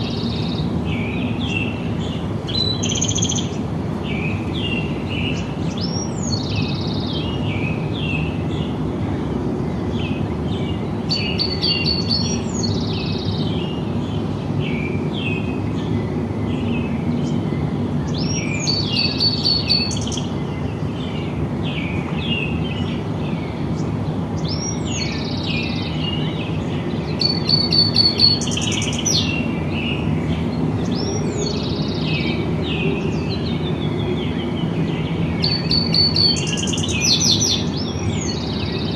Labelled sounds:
Song Sparrow (Melospiza melodia)
- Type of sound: song